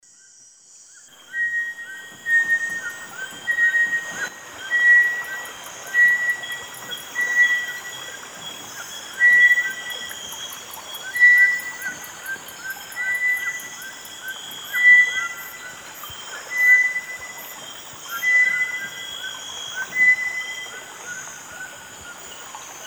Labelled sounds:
Bartlett's Tinamou (Crypturellus bartletti)
- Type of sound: song
- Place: Rio Teuini, Serginal Tupy, Pauini, Amazonas, Brazil
- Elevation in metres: 100
- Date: 2013-05-08 18:30
- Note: Confirmar identificação. No Rio Teuini (afluente da margem esquerda do Rio Purus), sul do Amazonas. Durante expedição de avaliação para ampliação da Floresta Nacional do Purus